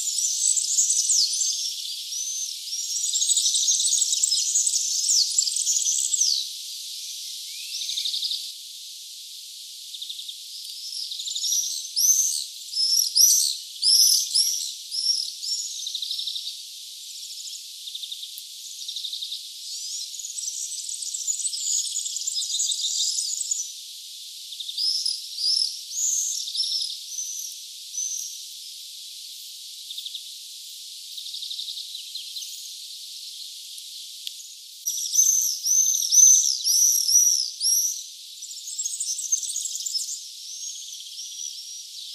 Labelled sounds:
Common Swift (Apus apus)
- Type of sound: flight call